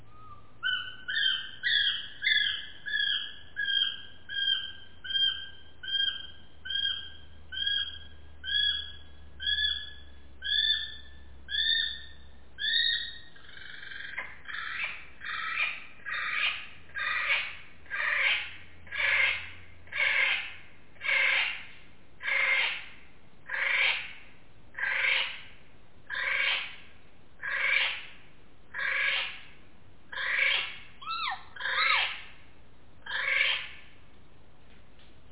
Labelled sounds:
North Island Brown Kiwi (Apteryx mantelli)
- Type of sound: call
- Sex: female
- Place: Russell Forest, New Zealand
- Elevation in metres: 250
- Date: 2019-09-03 20:30
- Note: Recorded with AR4 automatic recorder. Male calls first with his typical high pitch repeating call Female replies with her repeating gutteral rasp. Morepork owl calls briefly near end female kiwi call